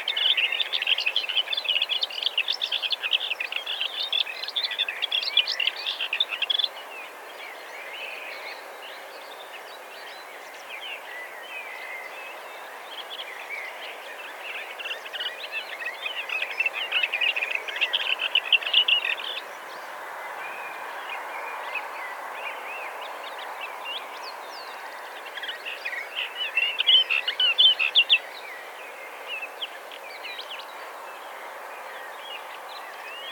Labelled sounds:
Booted Warbler (Iduna caligata)
- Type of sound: song